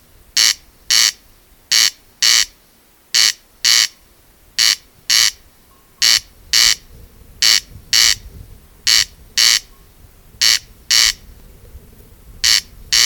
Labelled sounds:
Corn Crake (Crex crex)
- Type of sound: song